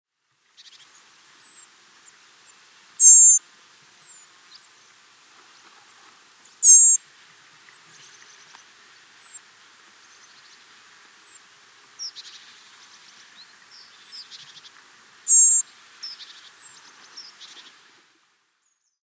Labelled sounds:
Spotted Flycatcher (Muscicapa striata)
- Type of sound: alarm call, call
- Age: juvenile
- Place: De Cocksdorp, Texel, North Holland, Netherlands
- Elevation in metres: 0
- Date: 2021-09-17 13:30